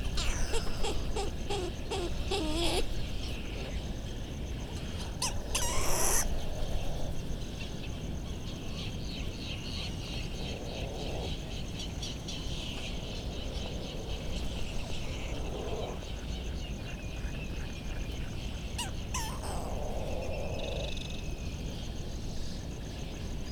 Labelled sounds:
Bonin Petrel (Pterodroma hypoleuca)